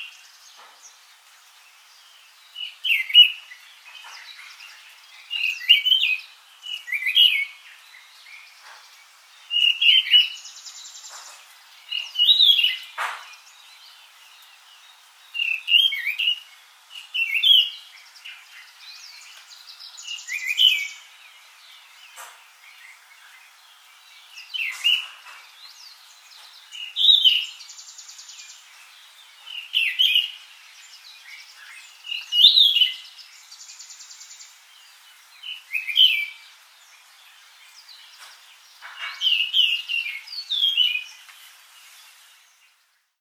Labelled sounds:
Cape Robin-Chat (Cossypha caffra)
- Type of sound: song